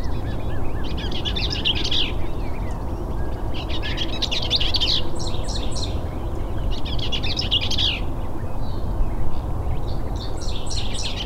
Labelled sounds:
Bell's Vireo (Vireo bellii)
- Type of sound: song